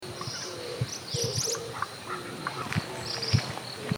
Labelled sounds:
Swinhoe's Minivet (Pericrocotus cantonensis)
- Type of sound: call
- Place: Yang County, Shaanxi, China
- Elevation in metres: 530
- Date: 2012-06-25 09:20
- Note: Very brief cut of one of several birds in treetops at edge of agricultural land